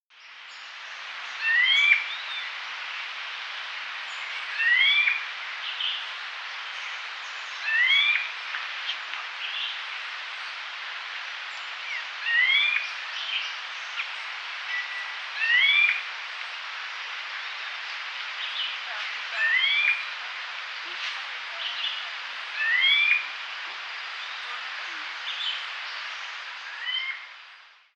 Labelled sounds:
Spectacled Thrush (Turdus nudigenis)
- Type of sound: call
- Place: Vereda Bello Horizonte, Camino hacia la Finca Matecaña, Tamara, Casanare, Colombia
- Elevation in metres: 550
- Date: 2015-03-20 11:00